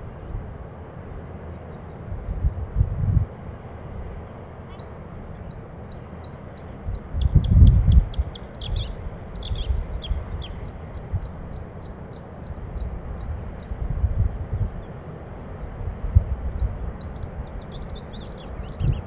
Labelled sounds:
Bluethroat (Luscinia svecica)
- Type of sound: song